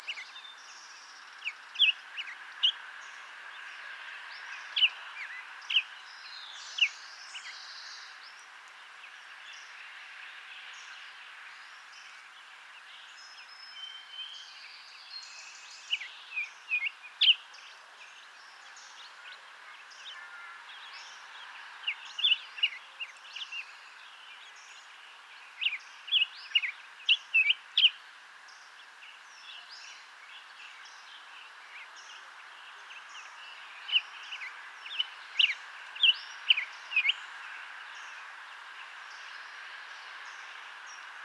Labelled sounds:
Black-headed Grosbeak (Pheucticus melanocephalus)
- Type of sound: song, subsong
- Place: MX Distrito federal la Loma baja, Mexico
- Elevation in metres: 2400
- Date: 2021-03-22 08:00